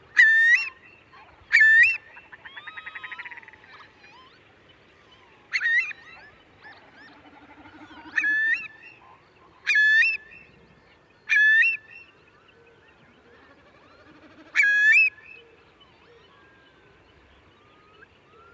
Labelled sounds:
Eurasian Curlew (Numenius arquata)